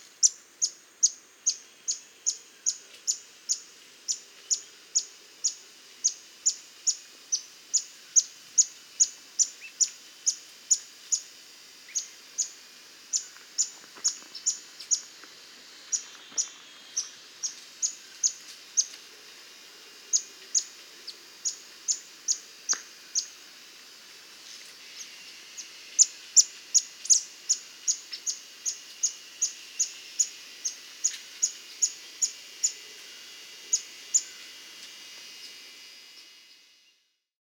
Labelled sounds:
Checker-throated Stipplethroat (Epinecrophylla fulviventris)